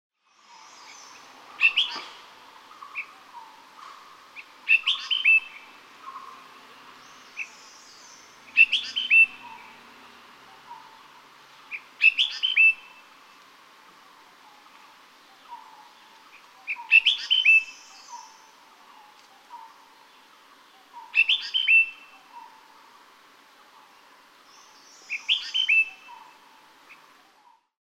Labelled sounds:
Ashy Bulbul (Hemixos flavala)